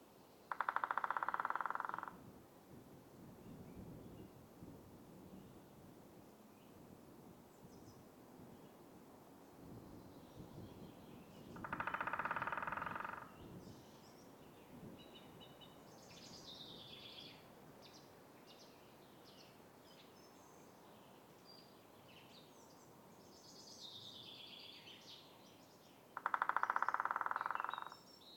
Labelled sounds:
White-backed Woodpecker (Dendrocopos leucotos)
- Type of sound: drumming
- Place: Alland, Baden District, Lower Austria, Austria
- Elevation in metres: 480
- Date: 2022-03-20 08:00